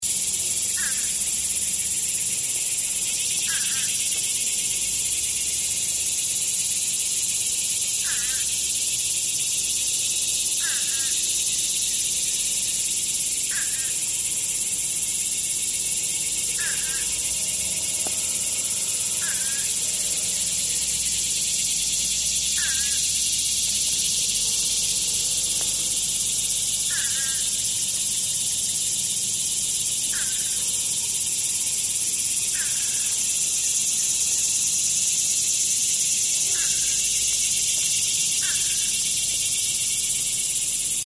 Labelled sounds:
Fish Crow (Corvus ossifragus)
- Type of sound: call
- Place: Norman, Cleveland County, Oklahoma, United States
- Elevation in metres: 340
- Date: 2015-08-01 15:30